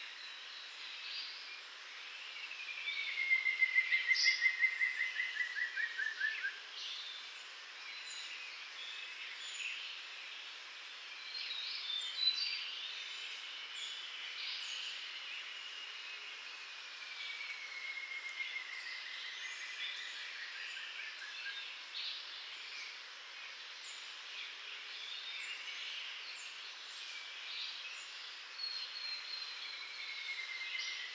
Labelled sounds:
Ivory-billed Woodcreeper (Xiphorhynchus flavigaster)